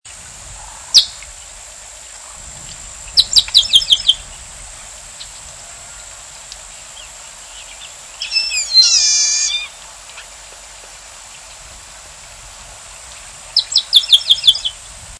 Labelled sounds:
Yellow-winged Blackbird (Agelasticus thilius)
- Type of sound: call, song
- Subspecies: petersii
- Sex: male
- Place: Estancia La Candelaria, Buenos Aires, Argentina
- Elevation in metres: 30
- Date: 1979-03-18 17:00
- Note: Calls and song of a single perched male